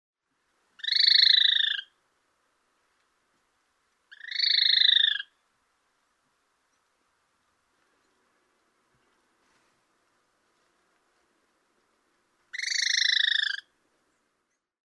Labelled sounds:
Perija Tapaculo (Scytalopus perijanus)